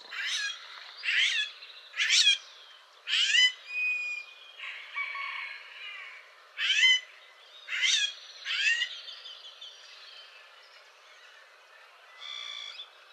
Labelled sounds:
Mexican Cacique (Cassiculus melanicterus)
- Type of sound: call